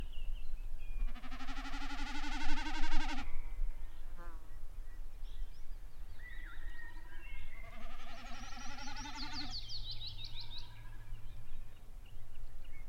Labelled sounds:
Common Snipe (Gallinago gallinago)
- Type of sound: flight call, song
- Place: Budy, Biebrza Marshes, Poland
- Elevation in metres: 100
- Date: 2018-04-16 14:15